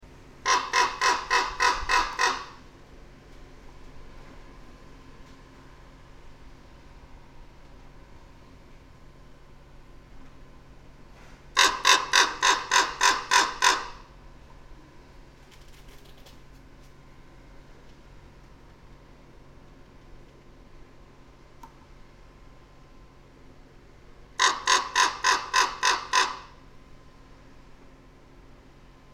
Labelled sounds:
Northern Raven (Corvus corax)
- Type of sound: call
- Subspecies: clarionensis
- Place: Isla Clarion, Mexico
- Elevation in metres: 10
- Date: 2022-03-05 15:30